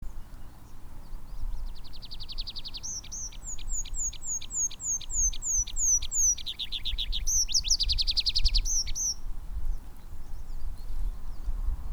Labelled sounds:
Tree Pipit (Anthus trivialis)
- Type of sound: song
- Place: Noyabrsk, Gorod Noyabr'sk, Yamalo-Nenetskiy, Russian Federation
- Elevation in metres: 100
- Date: 2018-06-11 07:30